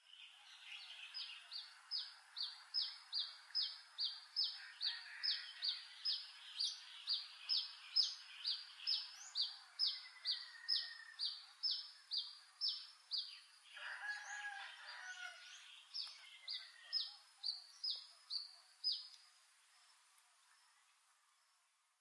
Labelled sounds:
Brown-throated Sunbird (Anthreptes malacensis)
- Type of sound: song
- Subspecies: malacensis
- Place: Bang Phra reservoir, Chon Buri, Thailand
- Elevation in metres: 30
- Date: 2016-05-22 16:00